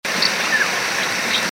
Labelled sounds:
Pygmy Swiftlet (Collocalia troglodytes)
- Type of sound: call
- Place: Tadao, Ilocos Norte Province, Luzon, Philippines
- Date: 2009-01-03